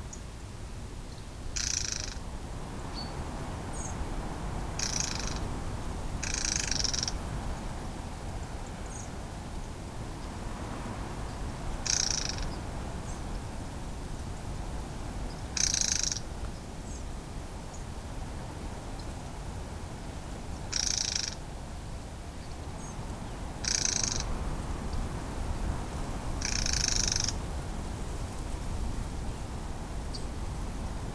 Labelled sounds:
Mistle Thrush (Turdus viscivorus)
- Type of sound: call